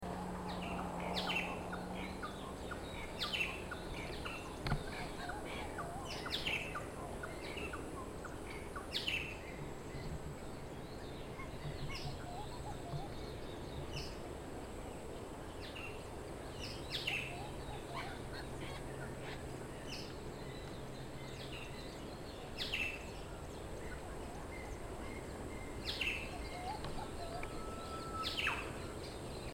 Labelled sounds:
White-cheeked Honeyeater (Phylidonyris niger)
- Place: Fingal Head, Tweed Shire Council, New South Wales, Australia
- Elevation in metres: 10
- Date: 2021-01-24 08:00
- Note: A bird calling repeatedly from vegetation along the road